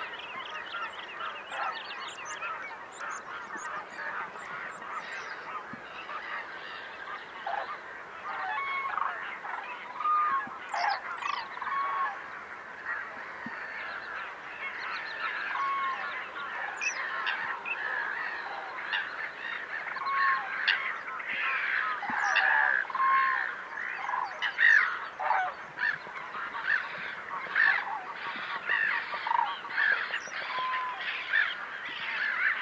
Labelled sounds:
Common Crane (Grus grus)